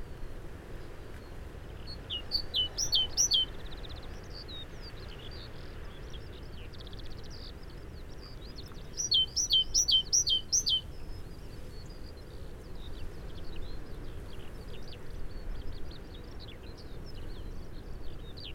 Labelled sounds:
Great Tit (Parus major)